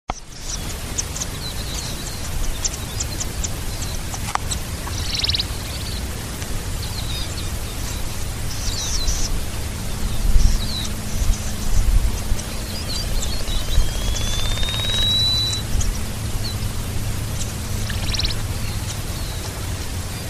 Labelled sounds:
Grey-backed Cisticola (Cisticola subruficapilla)
- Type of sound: song
- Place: Zebra, Southern Cape, South Africa
- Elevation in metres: 800
- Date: 2011-09-13